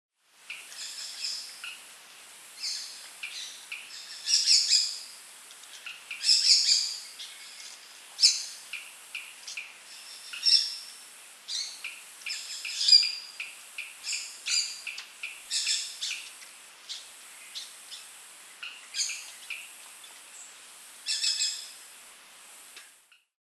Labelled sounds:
Duchess Lorikeet (Charmosynoides margarethae)
- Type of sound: call
- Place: Aiope headwaters, Kunua District, Autonomous Region of Bougainville, Papua New Guinea
- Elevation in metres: 1440
- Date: 2019-10-30 12:15